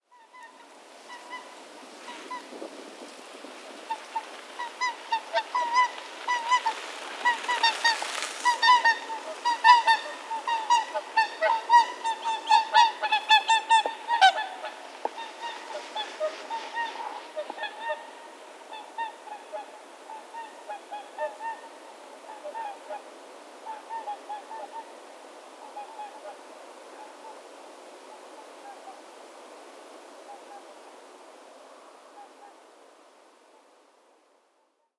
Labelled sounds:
Whooper Swan (Cygnus cygnus)
- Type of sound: flight call
- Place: Kirkkojärvi, Hamina, Kymenlaakso, Finland
- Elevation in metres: 0
- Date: 2017-04-15 12:18